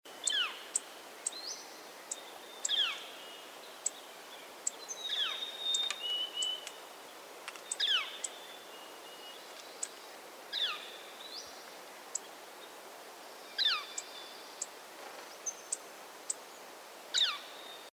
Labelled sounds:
Northern Flicker (Colaptes auratus)
- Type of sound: call
- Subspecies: martirensis
- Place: La Corona Arriba, Sierra San Pedro Martir, Baja California, Mexico
- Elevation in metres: 2300
- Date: 2001-06-15 05:50
- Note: subspecies by Grinnell; otherwise collaris